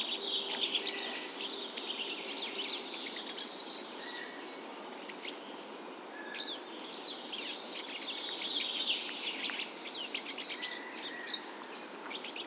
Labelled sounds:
Pine Siskin (Spinus pinus)